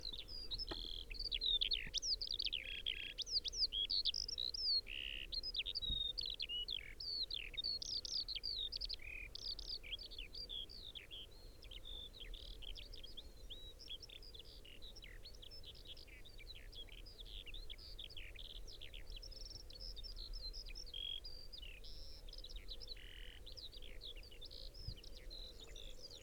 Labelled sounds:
Eurasian Skylark (Alauda arvensis)
- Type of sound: song
- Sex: male
- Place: Ryedale District (near West Lutton), North Yorkshire, England, United Kingdom
- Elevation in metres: 90
- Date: 2015-06-15 06:11